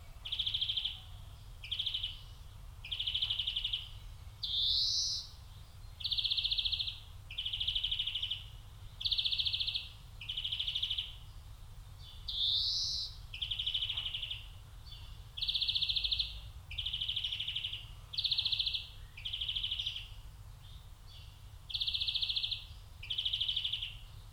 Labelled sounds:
European Greenfinch (Chloris chloris)
- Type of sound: song